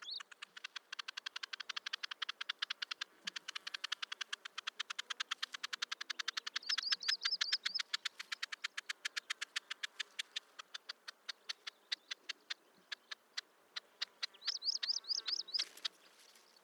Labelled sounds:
Brown Bush Warbler (Locustella luteoventris)
- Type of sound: song